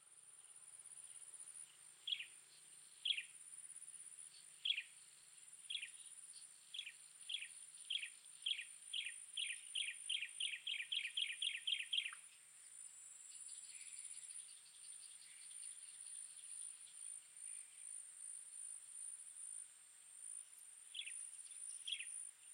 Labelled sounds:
Little Rush Warbler (Bradypterus baboecala)
- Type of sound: song
- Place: Plaine du Sô, Abomey-Calavi, Benin
- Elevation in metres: 0
- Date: 2015-10-31 08:30
- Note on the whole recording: At least a dozen birds singing in the area, where an isolated population was discovered in 2012. Two birds heard in this cut (different from XC288073). Subspecies to be determined